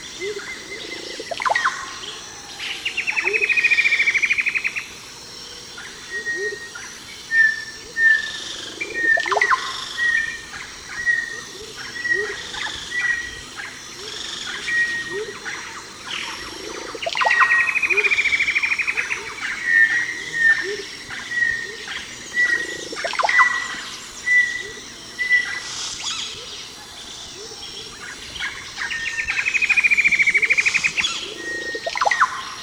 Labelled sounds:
Bartlett's Tinamou (Crypturellus bartletti)
- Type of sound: song